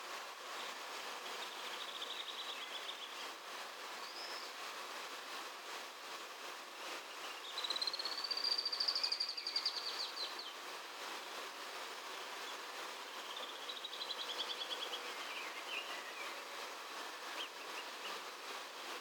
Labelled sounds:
Alpine Swift (Tachymarptis melba)
- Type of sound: flight call
- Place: Plaça Vila VNG - Catalunya, Spain
- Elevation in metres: 20
- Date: 2021-06-28 06:35